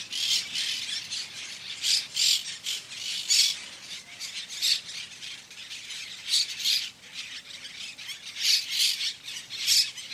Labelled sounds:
Monk Parakeet (Myiopsitta monachus)
- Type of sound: call